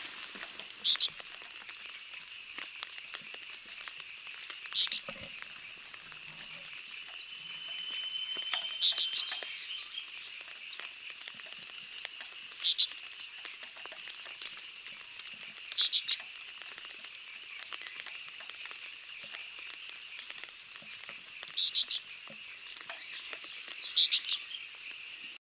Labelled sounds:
Böhm's Flycatcher (Muscicapa boehmi)